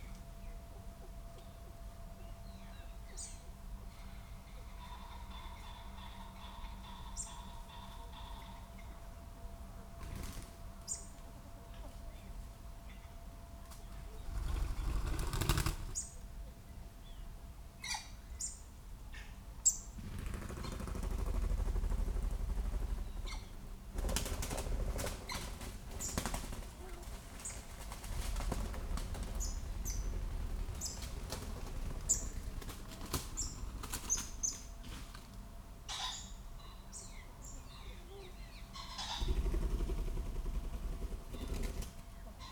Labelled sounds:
Common Pheasant (Phasianus colchicus)